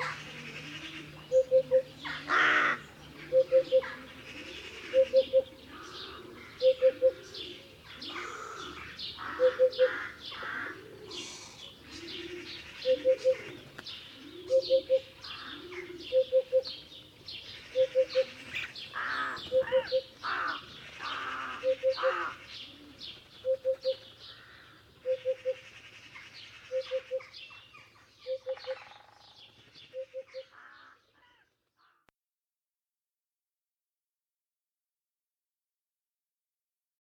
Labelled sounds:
Hooded Crow (Corvus cornix)
- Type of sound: song